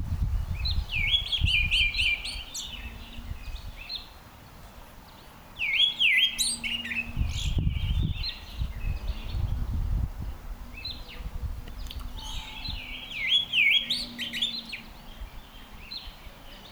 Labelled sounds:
Karoo Thrush (Turdus smithi)
- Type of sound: song